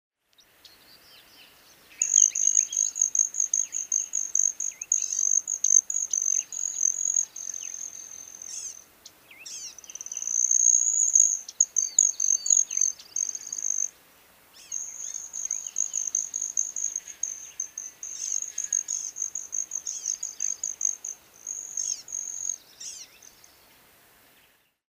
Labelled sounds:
Broad-tailed Hummingbird (Selasphorus platycercus)
- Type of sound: wing noise
- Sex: male
- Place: NF Road 626, Mt Ord, near Sunflower, Maricopa Co, Arizona, United States
- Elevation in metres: 1800
- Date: 2013-04-20 09:59